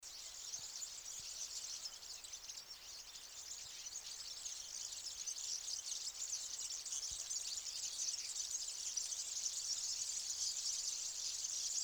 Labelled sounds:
European Serin (Serinus serinus)
- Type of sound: song
- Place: Córdoba, Córdoba, Andalucía, Spain
- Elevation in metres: 550
- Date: 2017-11-15